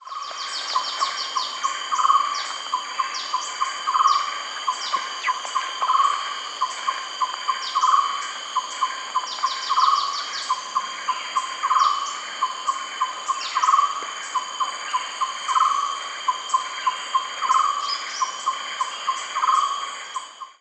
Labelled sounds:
Yellow-crowned Barbet (Psilopogon henricii)
- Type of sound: song
- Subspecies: henricii
- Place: Johor, Panti Forest Reserve, Bunker Trail, Malaysia
- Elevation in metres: 10
- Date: 2015-05-17 08:00